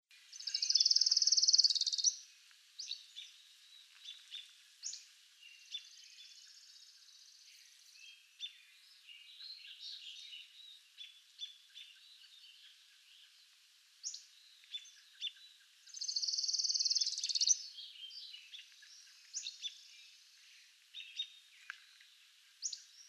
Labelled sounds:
Orange-crowned Warbler (Leiothlypis celata)
- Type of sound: song
- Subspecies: orestera
- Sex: male
- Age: adult
- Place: Diamondfield Jack Campground, South Hills, Sawtooth National Forest, Cassia County, Idaho, United States
- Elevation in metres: 2100
- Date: 2018-06-13 08:24
- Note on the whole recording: interval altered at 1:37 and 4:48; singing from medium height in conifers, later 5 m up in aspens; L. c. orestera